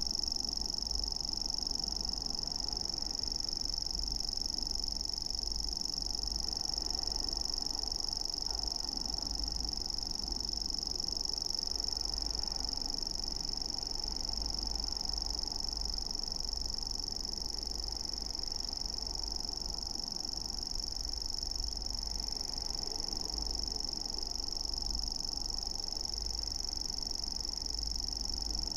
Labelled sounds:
Common Grasshopper Warbler (Locustella naevia)
- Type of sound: song